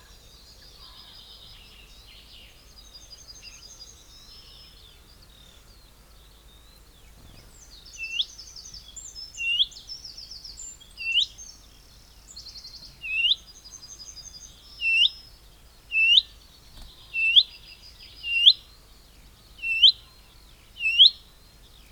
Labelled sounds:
Willow Warbler (Phylloscopus trochilus)
- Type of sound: call